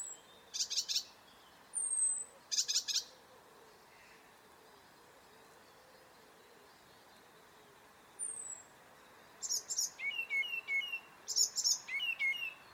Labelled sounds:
Icterine Warbler (Hippolais icterina)
- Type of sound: song